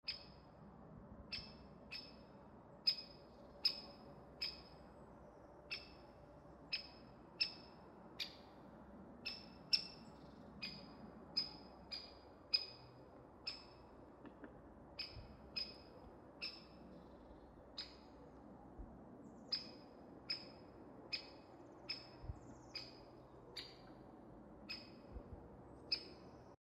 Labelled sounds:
Great Spotted Woodpecker (Dendrocopos major)
- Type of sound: alarm call
- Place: Gmina Pszczyna (near Pszczyna), pszczyński, śląskie, Poland
- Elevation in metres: 260
- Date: 2016-01-14 08:30